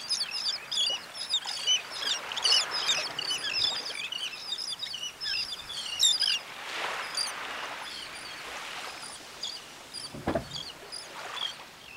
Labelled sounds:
Lesser Crested Tern (Thalasseus bengalensis)